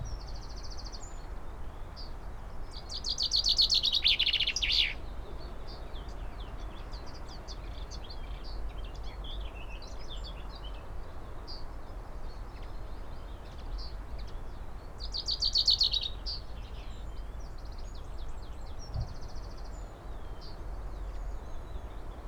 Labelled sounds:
Common Chaffinch (Fringilla coelebs)